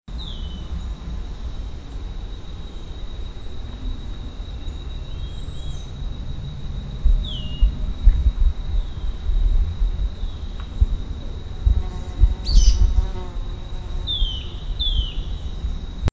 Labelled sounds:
Golden-faced Tyrannulet (Zimmerius chrysops)
- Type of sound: song
- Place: Tena, Laguna de pedro palo, Cundinamarca, Colombia
- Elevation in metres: 2000
- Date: 2011-12-19 08:00